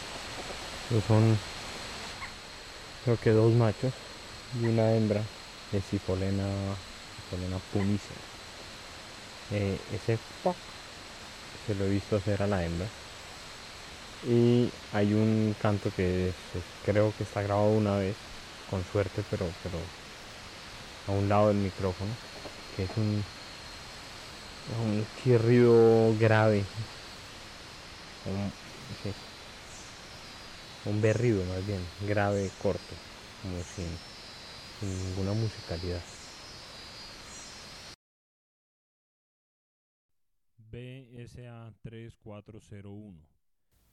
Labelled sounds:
Pompadour Cotinga (Xipholena punicea)